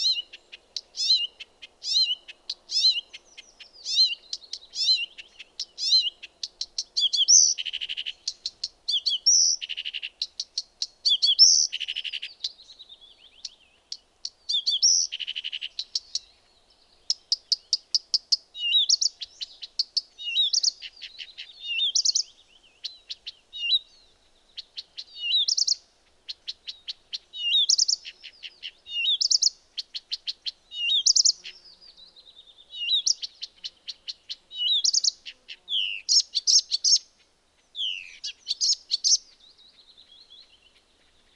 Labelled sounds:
Blyth's Reed Warbler (Acrocephalus dumetorum)
- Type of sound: song